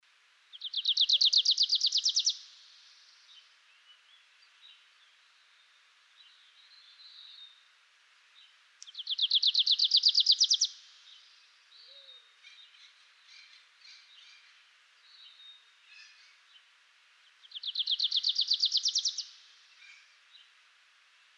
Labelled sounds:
Grace's Warbler (Setophaga graciae)
- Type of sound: song
- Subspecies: graciae
- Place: Cave Creek Canyon, Middle Fork, Chiricahua Mountains, Cochise County, Arizona, United States
- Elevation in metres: 1600
- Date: 2015-05-06 07:15